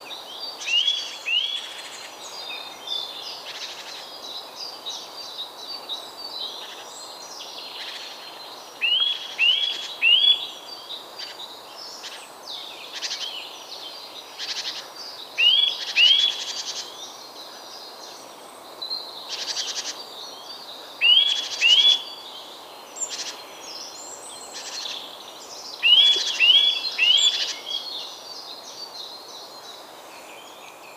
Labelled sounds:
Eurasian Nuthatch (Sitta europaea)
- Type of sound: song
- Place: Siebentischwald, Augsburg, Bavarian Swabia, Bavaria, Germany
- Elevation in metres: 500
- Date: 2014-03-30 09:30